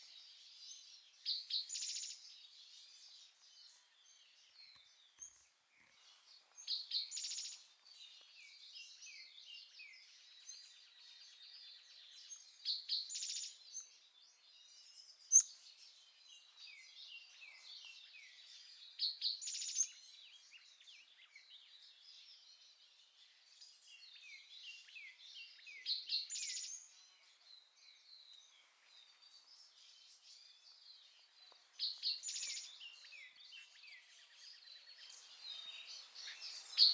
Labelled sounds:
Spotted Towhee (Pipilo maculatus)
- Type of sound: song